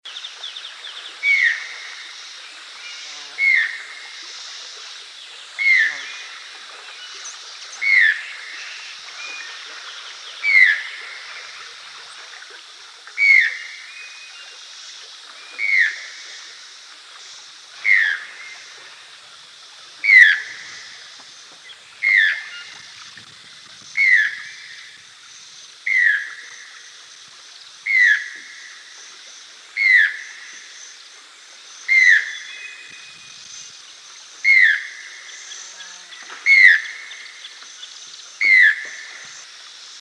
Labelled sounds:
Channel-billed Toucan (Ramphastos vitellinus)
- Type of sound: song
- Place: Rio Chandless, Parque Estadual Chandless, Manoel Urbano, Acre, Brazil
- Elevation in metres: 220
- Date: 2008-02-20 8:15